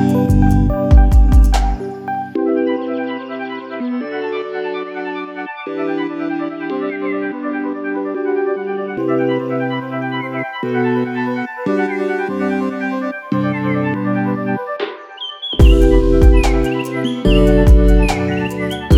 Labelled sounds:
Baltimore Oriole (Icterus galbula)
- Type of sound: song